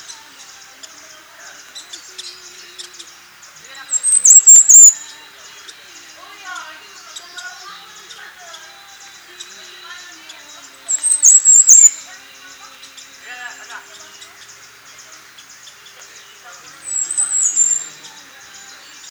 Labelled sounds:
Yellow-breasted Warbler (Phylloscopus montis)
- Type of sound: song